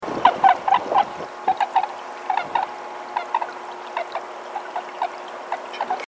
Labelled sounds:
Tundra Swan (Cygnus columbianus)
- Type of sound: flight call
- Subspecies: columbianus
- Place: Gaswell Road, Barrow, North Slope Borough, Alaska, United States
- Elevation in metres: 0
- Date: 2015-06-13 15:14